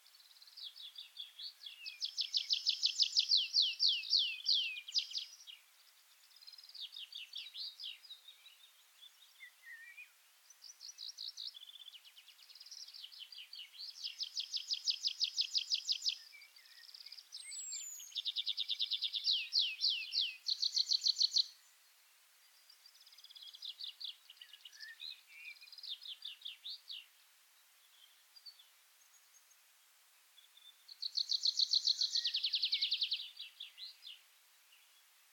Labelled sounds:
Tree Pipit (Anthus trivialis)
- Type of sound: song